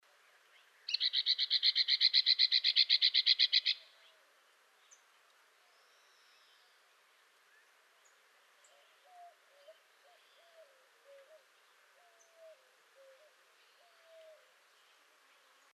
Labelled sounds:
Arizona Woodpecker (Leuconotopicus arizonae)
- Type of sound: call
- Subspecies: arizonae
- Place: Portal, Arizona, United States
- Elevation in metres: 1400
- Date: 2015-06-01 07:55
- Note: one rattle